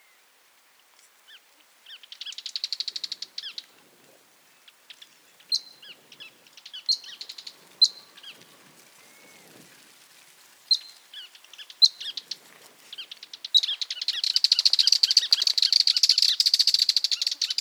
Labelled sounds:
Great Spinetail (Synallaxis hypochondriaca)
- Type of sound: song